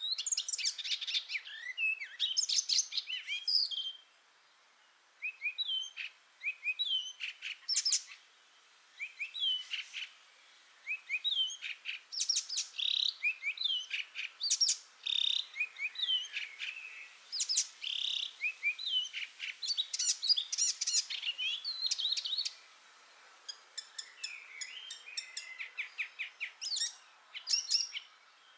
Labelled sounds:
Icterine Warbler (Hippolais icterina)
- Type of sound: song